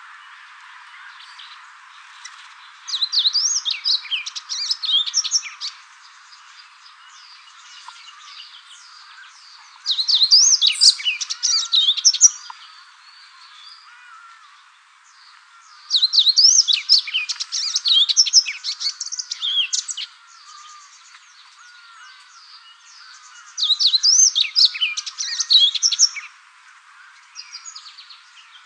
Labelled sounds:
Streaky Seedeater (Crithagra striolata)
- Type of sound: song